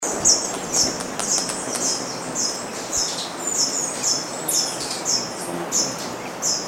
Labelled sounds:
Purple-throated Woodstar (Philodice mitchellii)
- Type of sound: call
- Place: Tandayapa Bird Lodge, Tandayapa Valley, Pichincha, Ecuador
- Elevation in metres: 1750
- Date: 2007-03-05 07:30
- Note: It's the popping noises between 0.5s and 1.8s. Recorded at feeders